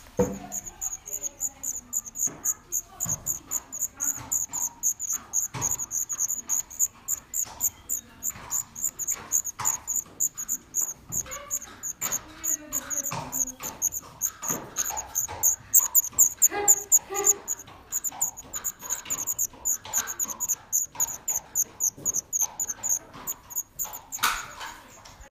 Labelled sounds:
Black Redstart (Phoenicurus ochruros)
- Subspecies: gibraltariensis
- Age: juvenile
- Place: Novi Grad, Kanton Sarajevo, Federacija Bosne i Hercegovine, Bosnia Herzegovina
- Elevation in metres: 700
- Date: 2017-06-11 16:00
- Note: Recording is not modified and no filters are used. The nest is located in horse stable. Record is made just after feeding